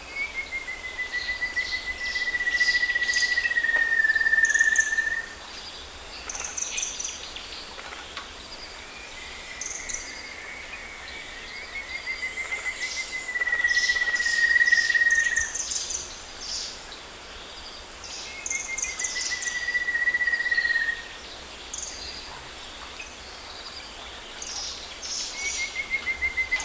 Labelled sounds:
Helmet Vanga (Euryceros prevostii)
- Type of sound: song